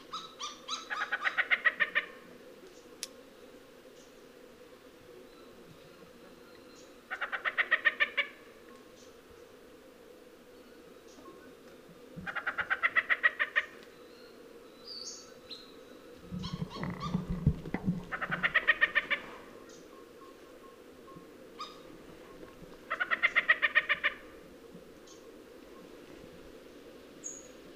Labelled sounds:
Elegant Trogon (Trogon elegans)
- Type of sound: call